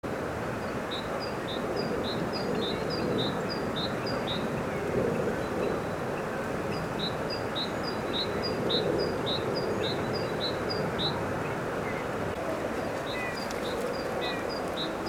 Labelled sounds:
Great Tit (Parus major)
- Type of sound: song
- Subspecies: major
- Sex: male
- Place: Cheboksary, gorod Cheboksary, Республика Чувашская - Чувашия, Russian Federation
- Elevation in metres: 190
- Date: 2015-02-22 10:30